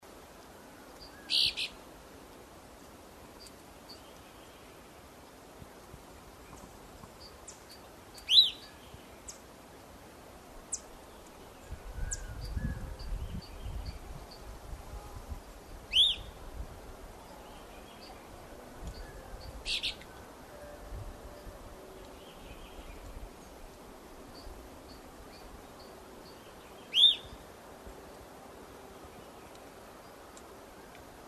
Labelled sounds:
White-crested Elaenia (Elaenia albiceps)
- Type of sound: call, song
- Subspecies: griseigularis
- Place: Parque Universitario (PUEAR), Universidad Nacional de Loja, Loja, Ecuador
- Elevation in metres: 2300
- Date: 2012-10-27 09:00